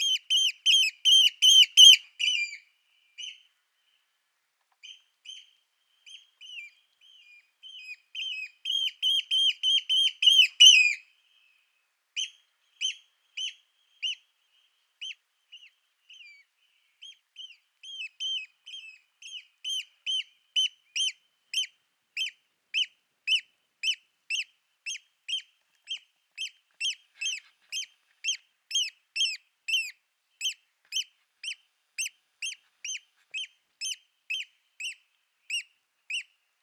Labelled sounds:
Eurasian Oystercatcher (Haematopus ostralegus)
- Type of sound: alarm call